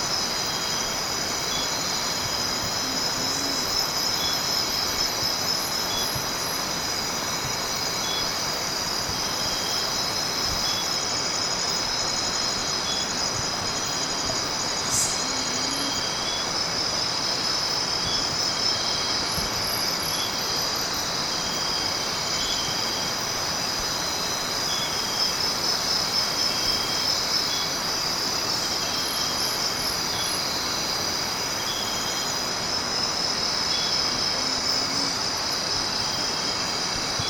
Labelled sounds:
Nocturnal Curassow (Nothocrax urumutum)
- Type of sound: song